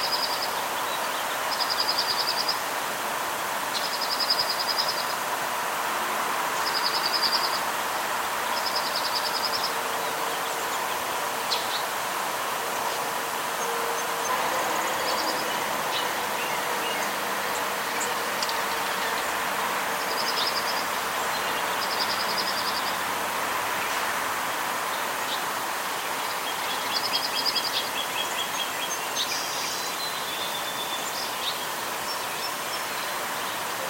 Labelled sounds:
Dark-eyed Junco (Junco hyemalis)
- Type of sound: song